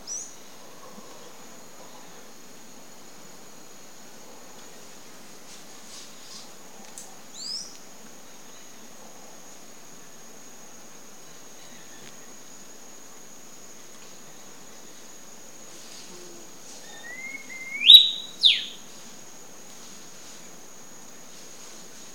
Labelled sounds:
Pale-bellied Mourner (Rhytipterna immunda)
- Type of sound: song